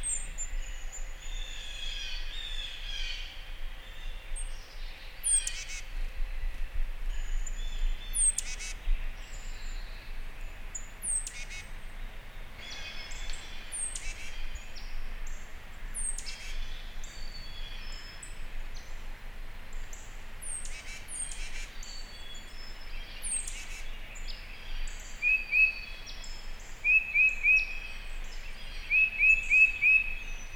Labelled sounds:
Tufted Titmouse (Baeolophus bicolor)